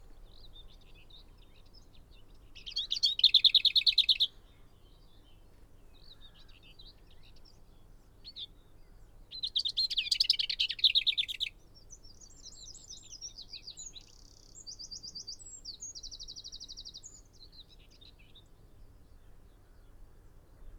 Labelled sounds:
Lesser Whitethroat (Curruca curruca)
- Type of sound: song, subsong
- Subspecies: curruca
- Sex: male
- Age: adult
- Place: Ryedale District, (near Weaverthorpe), North Yorkshire, England, United Kingdom
- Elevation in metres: 100
- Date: 2022-04-28 07:48